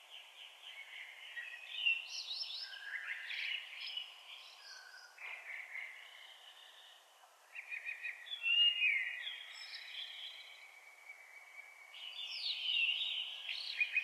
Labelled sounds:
Chinese Blackbird (Turdus mandarinus)